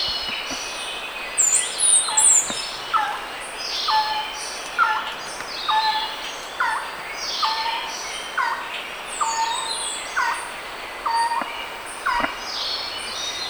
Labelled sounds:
Resplendent Quetzal (Pharomachrus mocinno)
- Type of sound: song